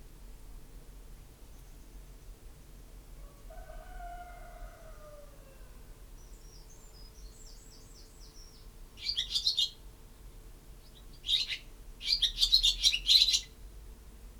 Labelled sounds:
Barn Swallow (Hirundo rustica)
- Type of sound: call